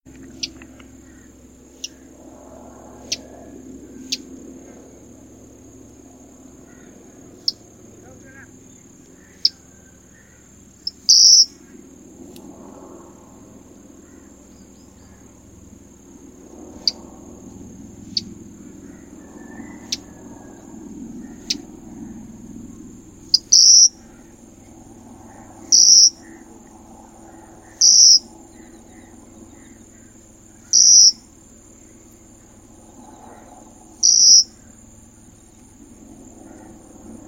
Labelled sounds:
Baikal Bush Warbler (Locustella davidi)
- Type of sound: call, song
- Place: Maguri-Motapung Beel, Assam, India
- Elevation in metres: 110
- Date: 2015-11-21 15:30
- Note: Bird actively sang in the evening. Total of three birds found - only one was quiet